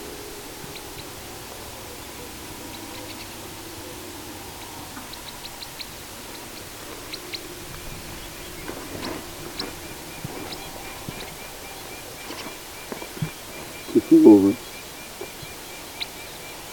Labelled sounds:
Red Crossbill (Loxia curvirostra)
- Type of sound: flight call
- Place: Highway 20, Stop 2, near Riske Creek, Cariboo, British Columbia, Canada
- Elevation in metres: 950
- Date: 2019-03-31 08:46
- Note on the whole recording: Recorded at the edge of a Douglas-fir forest. Surrounding areas were open with nearby ponds and streams. Equipment: Sony PCM-M10, Sennheiser ME62, and a Telinga 22 inch parabola. Human voices and an approaching vehicle are also audible